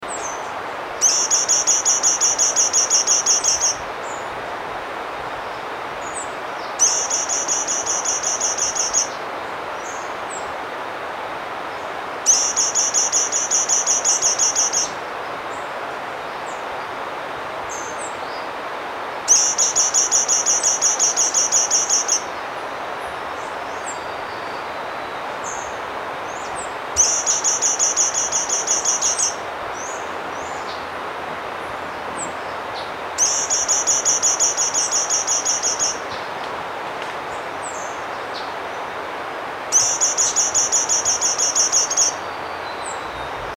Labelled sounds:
White-throated Hummingbird (Leucochloris albicollis)
- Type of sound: call
- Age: adult
- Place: Santo Antônio do Pinhal, São Paulo, Brazil
- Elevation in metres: 1100
- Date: 2020-05-14 07:00